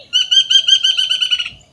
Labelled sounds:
Rufous Woodpecker (Micropternus brachyurus)
- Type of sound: call
- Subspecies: squamigularis
- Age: adult
- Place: Kinta District (near Ipoh), Negeri Perak, Malaysia
- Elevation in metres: 80
- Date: 2020-05-28 10:00
- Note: I had an opportunity to listen to the Rufous Woodpecker make advertising calls, from a perch. Calls are a loud peal of notes that come out in a burst, often uttered 20-30 seconds apart (or longer). They vary in number of notes and duration. The ones I recorded had 11 notes but I have heard a range of 8-12 notes (Wells 1999 says 4-16, commonly around 8; Birds of the World says up to 16 notes). The duration of the full call I recorded was 1.35 seconds but have heard durations of 1.5-1.7 seconds. There is a slight up lift then a decrescendo component to the call. A sonogram shows the layered natured of the calls, spanning a large frequency range of 1-21 kHz